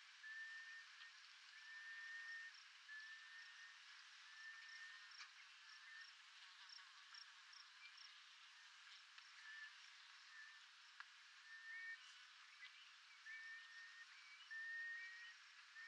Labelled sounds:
Long-billed Curlew (Numenius americanus)